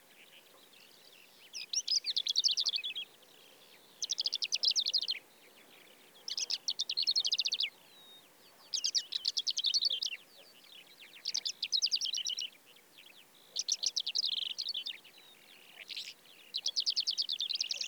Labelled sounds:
Greater Short-toed Lark (Calandrella brachydactyla)
- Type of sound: song
- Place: Bessaparski Hills, Pazardzhik, Bulgaria
- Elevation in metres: 290
- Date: 2022-05-05 08:29